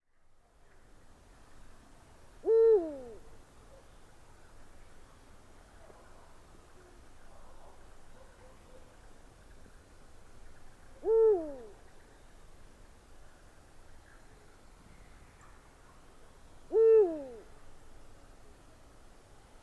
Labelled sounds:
Eurasian Eagle-Owl (Bubo bubo)
- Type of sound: song
- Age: adult
- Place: Vega de Toledo (near Polán), Toledo, Castilla-La Mancha, Spain
- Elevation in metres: 500
- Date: 2021-01-29 19:00
- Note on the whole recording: Bird singing on top of an oak (Quercus ilex) within its territory. Habitat: oak forest